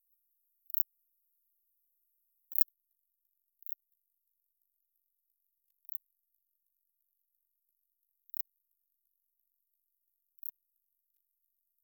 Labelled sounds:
Mediterranean Katydid (Phaneroptera nana)
- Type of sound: calling song